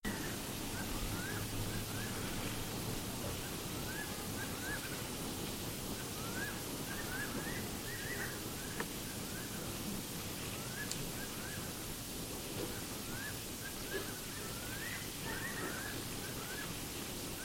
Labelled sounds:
Fiery-necked Nightjar (Caprimulgus pectoralis)
- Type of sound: call
- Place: Grahamstown, Western District, Eastern Cape, South Africa
- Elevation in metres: 600
- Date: 2016-04-15 05:00
- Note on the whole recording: A recording of two distant Fiery-necked Nightjars calling in duet in the early hours of the morning on a warm night